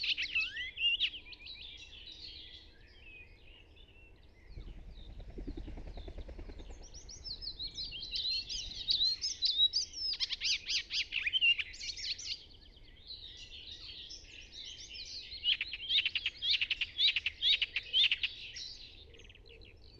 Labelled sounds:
Icterine Warbler (Hippolais icterina)